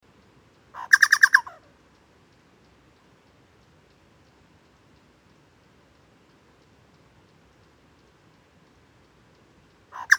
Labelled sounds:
Chucao Tapaculo (Scelorchilus rubecula)
- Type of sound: song
- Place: Lago Huillinco, X Region, Chile
- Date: 2010-02-06 19:45